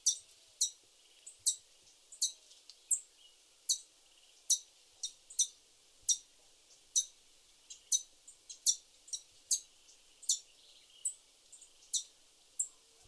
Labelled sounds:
Prevost's Ground Sparrow (Melozone biarcuata)
- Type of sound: call